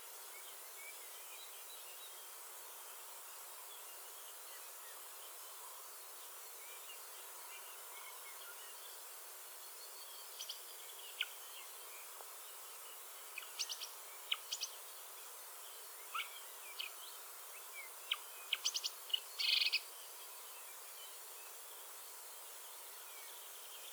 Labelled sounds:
Marsh Warbler (Acrocephalus palustris)
- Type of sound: call, song
- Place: Bobingen / Schwettinger -in Bayern, Germany
- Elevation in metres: 516
- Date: 2020-05-23